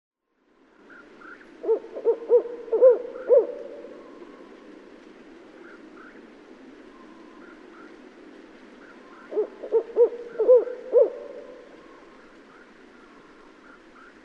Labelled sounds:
Fulvous Owl (Strix fulvescens)
- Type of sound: song
- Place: Rey Tepepul, Sololá, Guatemala
- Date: 2024-02-12 05:00